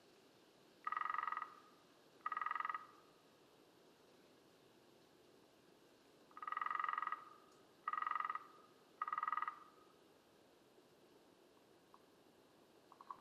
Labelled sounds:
Arizona Woodpecker (Leuconotopicus arizonae)
- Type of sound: drumming